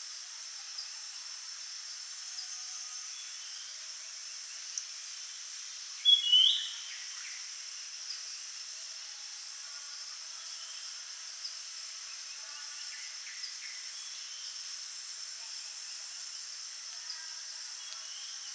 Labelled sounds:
Javan Black-capped Babbler (Pellorneum capistratum)
- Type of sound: song